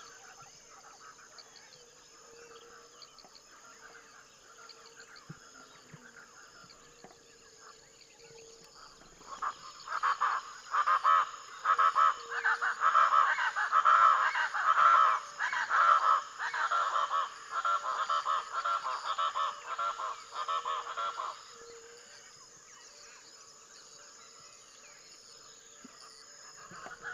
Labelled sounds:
Speckled Chachalaca (Ortalis guttata)
- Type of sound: call